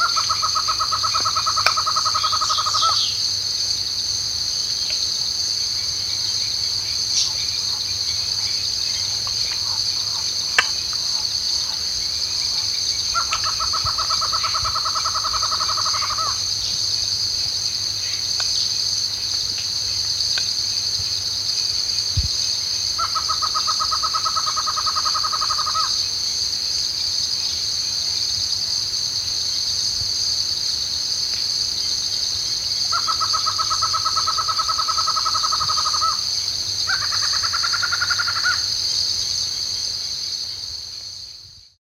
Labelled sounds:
Collared Antshrike (Thamnophilus bernardi)
- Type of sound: duet